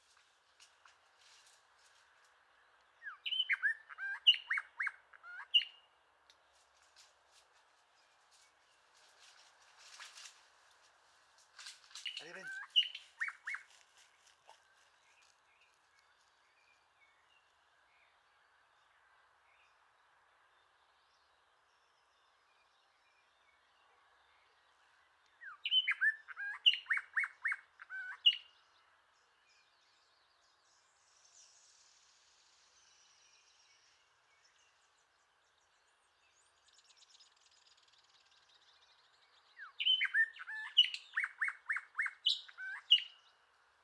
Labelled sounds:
Blue Mockingbird (Melanotis caerulescens)